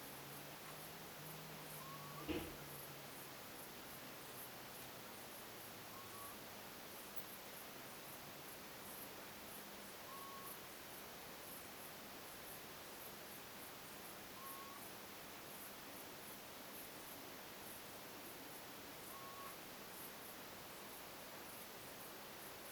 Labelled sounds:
Little Owl (Athene noctua)
- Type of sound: call